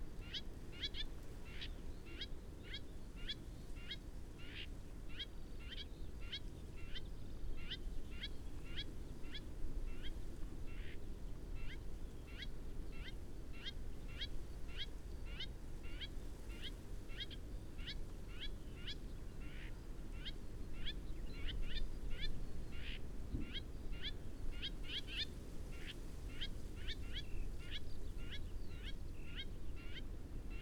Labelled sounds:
Common Whitethroat (Curruca communis)
- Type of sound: call